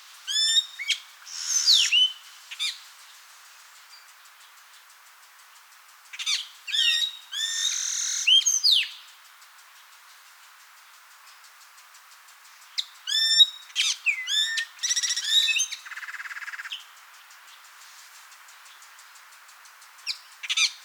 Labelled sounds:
Austral Blackbird (Curaeus curaeus)
- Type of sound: song